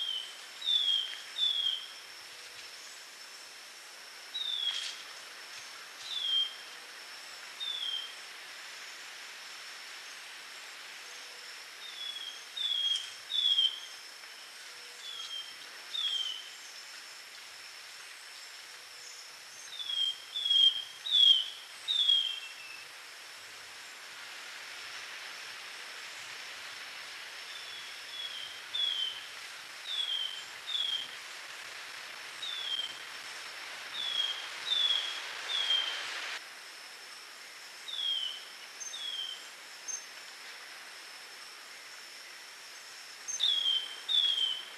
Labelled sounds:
Alagoas Antwren (Myrmotherula snowi)